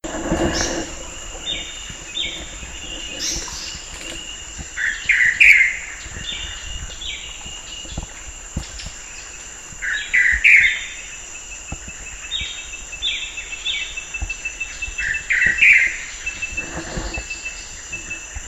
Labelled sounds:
Yellow-bearded Greenbul (Criniger olivaceus)
- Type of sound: song
- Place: Ankasa Game Reserve, Ghana
- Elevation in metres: 80
- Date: 2013-09-14 08:40